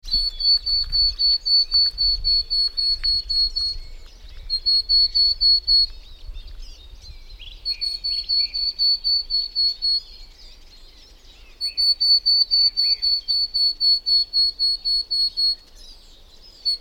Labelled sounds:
Willow Tit (Poecile montanus)
- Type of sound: song
- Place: Gmina Lipowiec Kościelny (near Cegielnia Lewicka), mławski, mazowieckie, Poland
- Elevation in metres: 160
- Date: 2017-03-25 07:30
- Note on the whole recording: The same bird XC361596, XC361597